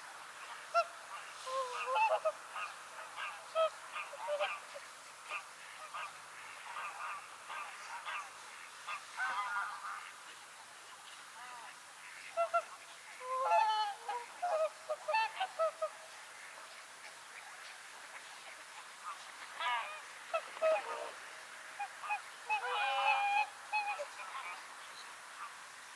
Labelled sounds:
Whooper Swan (Cygnus cygnus)